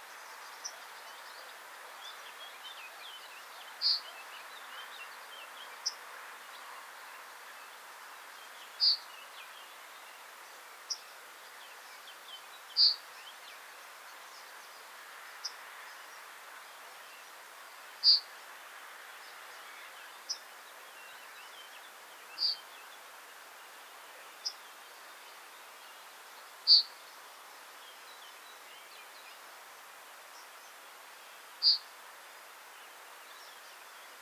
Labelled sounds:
Yellowhammer (Emberiza citrinella)
- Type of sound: song